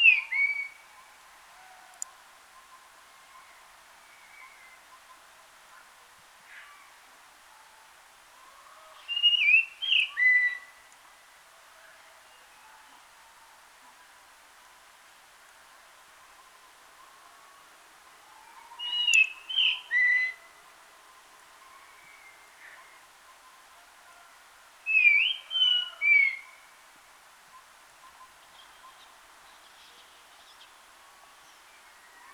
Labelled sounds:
Long-billed Thrush (Zoothera monticola)
- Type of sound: song